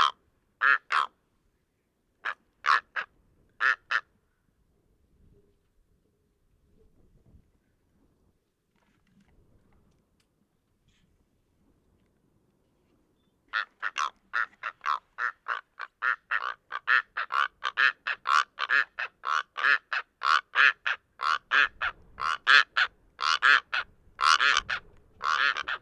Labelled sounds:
Karoo Korhaan (Eupodotis vigorsii)
- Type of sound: call